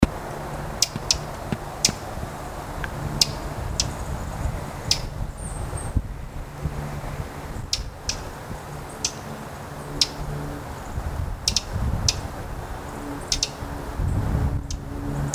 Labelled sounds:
Red Fox Sparrow (Passerella iliaca)
- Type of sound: call
- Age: adult
- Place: Easton, Fairfield County, Connecticut, United States
- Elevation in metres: 80
- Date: 2019-11-16 09:30
- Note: No modification to the recording. Bird was seen in a small tree 20 feet away. Responded to pishing before I saw the bird and was agitated. May have been another unseen bird (there were several in the area) as chip notes are in rapid succession at one point in the recording